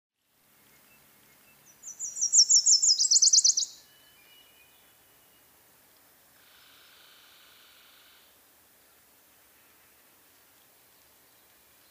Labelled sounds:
Nashville Warbler (Leiothlypis ruficapilla)
- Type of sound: song
- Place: Petit Manan Point, Washington Co, Maine, United States
- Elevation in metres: 10
- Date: 2012-05-21 09:43